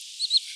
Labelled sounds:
Wood Sandpiper (Tringa glareola)
- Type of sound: call
- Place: Makangale Pond and marshes area, Micheweni, Pemba North Region, Tanzania
- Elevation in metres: 7
- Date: 2021-01-13 09:43